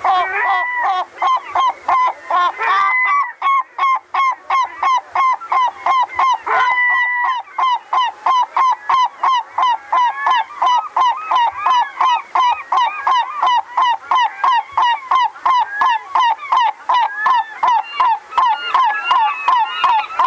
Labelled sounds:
Glaucous-winged Gull (Larus glaucescens)
- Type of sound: call